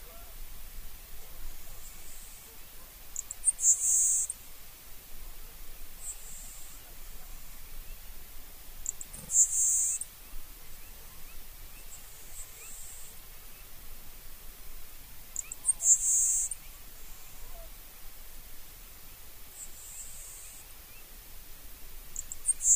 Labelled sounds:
LeConte's Sparrow (Ammospiza leconteii)
- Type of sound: song